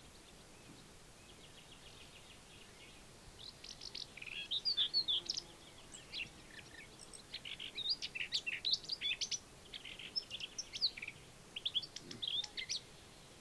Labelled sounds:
Common Whitethroat (Curruca communis)